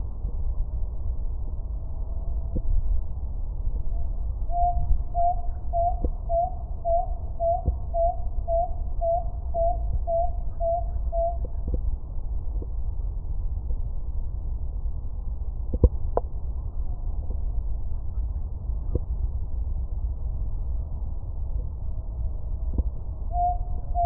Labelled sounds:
Miombo Pied Barbet (Tricholaema frontata)
- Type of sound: song
- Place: Lazy J Ranch, Lusaka, Zambia
- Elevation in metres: 1300
- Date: 2017-02-05 10:00
- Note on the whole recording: Used low-pass filter